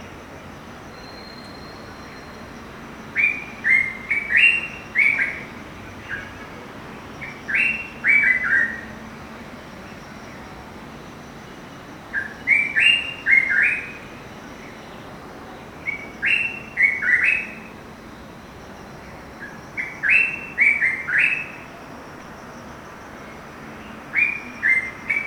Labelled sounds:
Dark-capped Bulbul (Pycnonotus tricolor)
- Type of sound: song